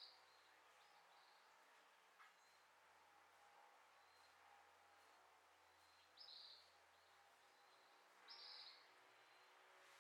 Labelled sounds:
Tropical Kingbird (Tyrannus melancholicus)
- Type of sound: Dawn song